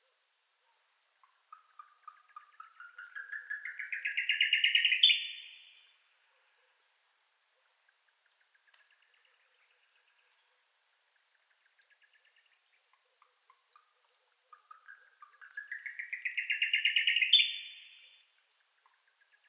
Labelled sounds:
Buff-collared Nightjar (Antrostomus ridgwayi)
- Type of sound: song